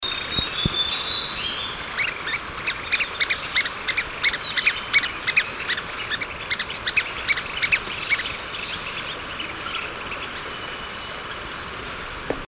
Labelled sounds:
Yellow Tyrannulet (Capsiempis flaveola)
- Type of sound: call
- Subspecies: magnirostris
- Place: Guayas: Río California, Ecuador
- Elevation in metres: 200
- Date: 1992-07-14 07:16